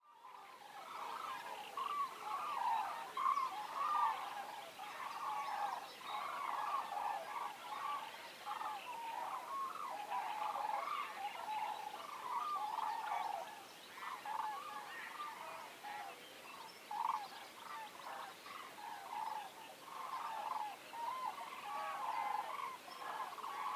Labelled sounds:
Common Crane (Grus grus)
- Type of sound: flight call
- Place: Gmina Goniądz (near Wroceń), Powiat moniecki, Podlaskie, Poland
- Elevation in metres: 120
- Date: 2021-07-15 04:30